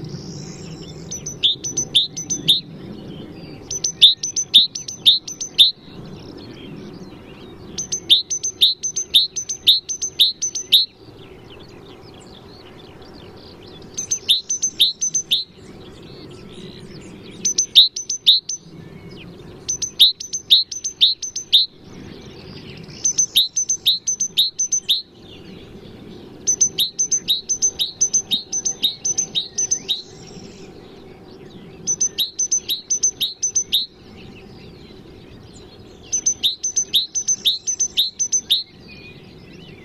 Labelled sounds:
Great Tit (Parus major)